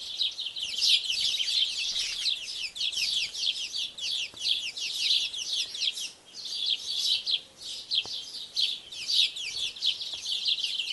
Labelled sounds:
House Sparrow (Passer domesticus)